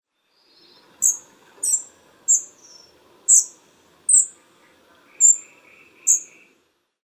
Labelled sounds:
Spotted Flycatcher (Muscicapa striata)
- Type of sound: song
- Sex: male
- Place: Bokiny, Podlaskie Voivodeship, Poland
- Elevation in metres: 120
- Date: 2015-06-04 20:00
- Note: habitat: village, rural area